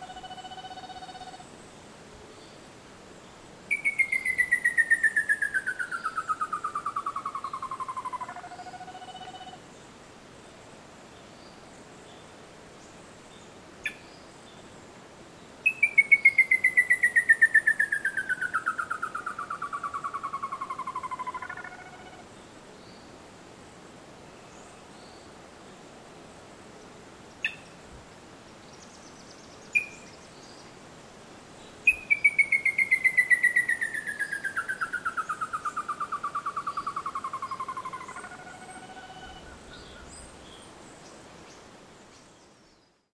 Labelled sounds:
Slaty Bristlefront (Merulaxis ater)